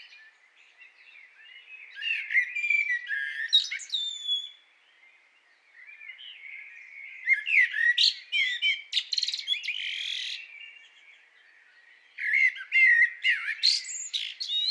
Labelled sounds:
Common Blackbird (Turdus merula)
- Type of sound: song